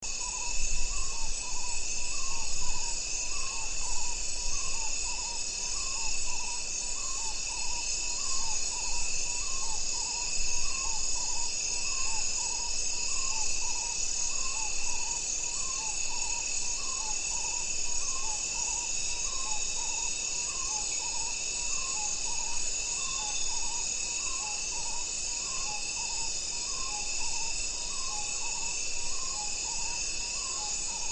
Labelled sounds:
Starred Wood Quail (Odontophorus stellatus)
- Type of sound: song
- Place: Manu Learning Center, Madre de Dios, Peru
- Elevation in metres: 500
- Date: 2011-07-11 18:50
- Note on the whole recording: Natural song - recorded from the lodge grounds